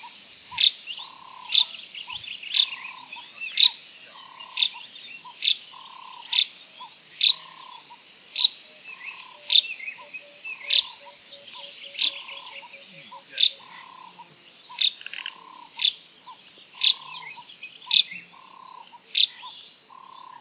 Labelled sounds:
Rufous-winged Cisticola (Cisticola galactotes)
- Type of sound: call